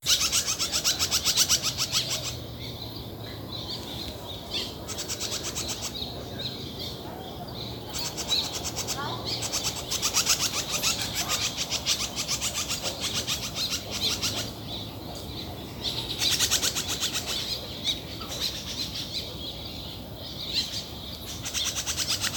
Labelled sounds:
White-gaped Honeyeater (Stomiopera unicolor)
- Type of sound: song
- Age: adult
- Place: Charles Darwin University, Darwin Municipality, Northern Territory, Australia
- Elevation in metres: 10
- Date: 2021-05-19 18:41
- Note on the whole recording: pre-roosting call made on dusk; calls given from dark recesses of trees in a small patch of monsoon forest; two birds interacting with one another